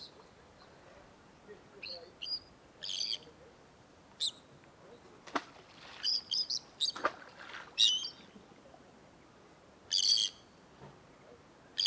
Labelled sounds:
Sandwich Tern (Thalasseus sandvicensis)